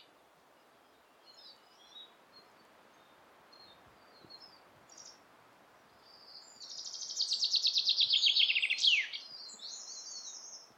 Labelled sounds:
Common Chaffinch (Fringilla coelebs)
- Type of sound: song